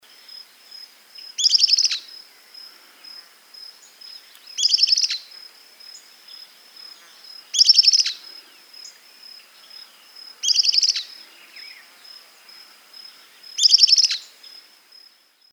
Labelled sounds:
Southern Beardless Tyrannulet (Camptostoma obsoletum)
- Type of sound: dawn song
- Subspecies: cinerascens
- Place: Chapada Diamantina. Lençóis/Capão trail, Brazil
- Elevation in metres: 750
- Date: 2001-11-24 05:30
- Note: Cerrado on rocky ground and campo rupestre